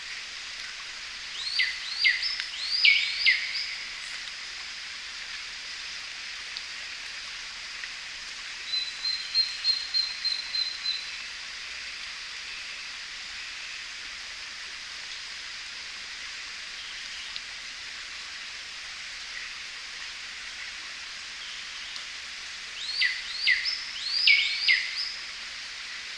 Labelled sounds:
Cinnamon-vented Piha (Lipaugus lanioides)
- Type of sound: song
- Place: Campina Grande do Sul, Parana, Brazil
- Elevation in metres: 900
- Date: 2013-10-04 08:30